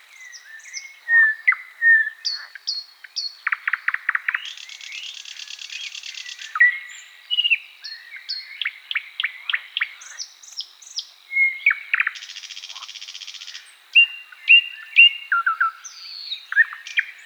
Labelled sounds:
Thrush Nightingale (Luscinia luscinia)
- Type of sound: song